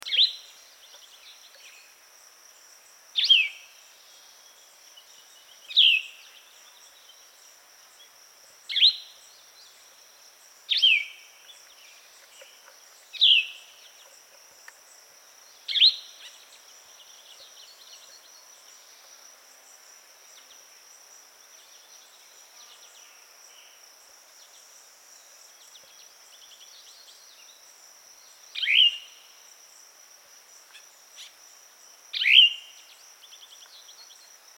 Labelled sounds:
Plumbeous Vireo (Vireo plumbeus)
- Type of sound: song
- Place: Oak Draw Rd, Custer State Park, South Dakota, United States
- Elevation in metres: 1300
- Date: 2012-06-21 11:51
- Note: Natural songs from unseen bird in wooded area. Identification assumed based on range and voice